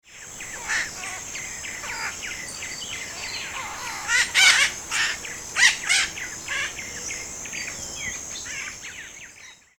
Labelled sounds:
Red-shouldered Macaw (Diopsittaca nobilis)
- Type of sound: call
- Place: Urariquera bridge, north of Boa Vista, Brazil
- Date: 2010-11-22